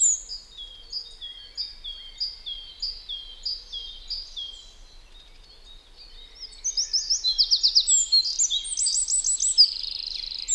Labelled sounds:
Eurasian Wren (Troglodytes troglodytes)
- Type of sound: song